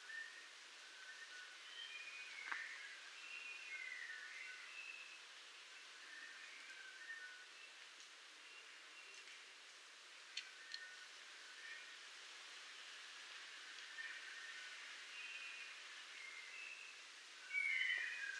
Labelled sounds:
Long-tailed Manakin (Chiroxiphia linearis)
- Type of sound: call